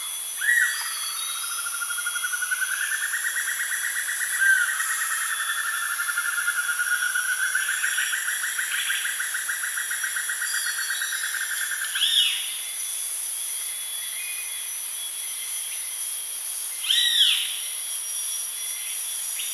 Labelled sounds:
Banded Broadbill (Eurylaimus javanicus)